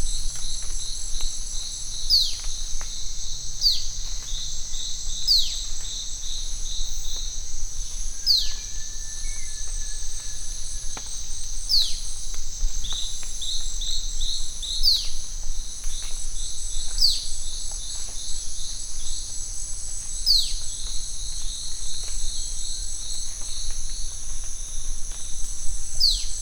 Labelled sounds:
Dot-winged Antwren (Microrhopias quixensis)
- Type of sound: call